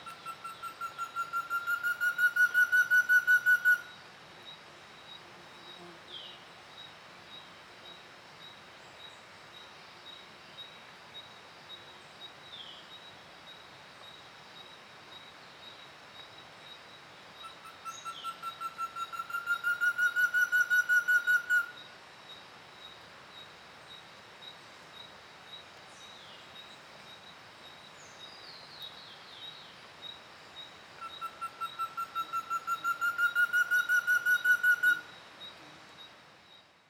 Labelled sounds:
Black-headed Antthrush (Formicarius nigricapillus)